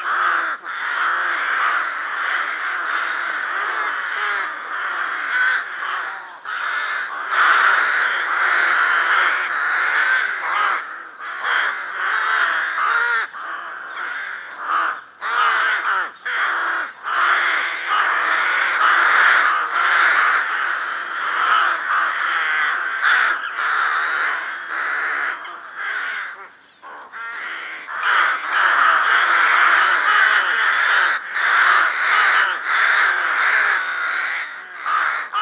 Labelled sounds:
Rook (Corvus frugilegus)
- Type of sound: call